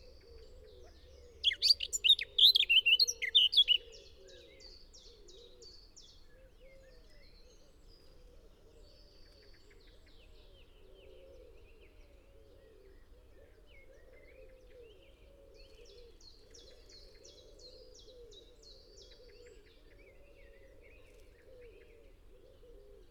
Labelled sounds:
Eurasian Blackcap (Sylvia atricapilla)
- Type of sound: song